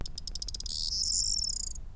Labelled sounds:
Corn Bunting (Emberiza calandra)
- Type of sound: song
- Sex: male
- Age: adult
- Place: Ins, Canton Bern, Switzerland
- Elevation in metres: 430
- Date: 2023-04-30